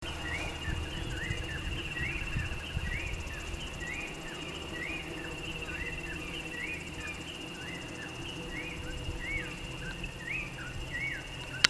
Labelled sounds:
Yellow-tailed Oriole (Icterus mesomelas)
- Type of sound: song
- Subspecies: mesomelas
- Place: Hotel & Restaurante El Rancho, Santa Cruz de Yojoa, Departamento de Cortés, Honduras
- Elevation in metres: 600
- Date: 2018-03-07 15:30